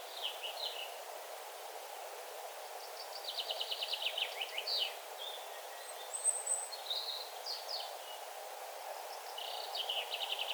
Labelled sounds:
European Robin (Erithacus rubecula)
- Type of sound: song